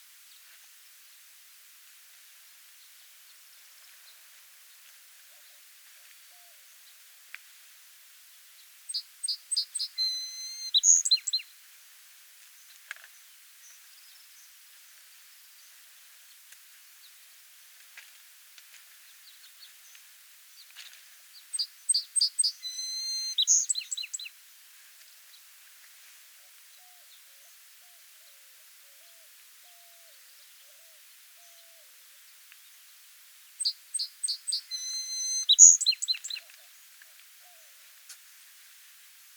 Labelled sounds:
Song Sparrow (Melospiza melodia)
- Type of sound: song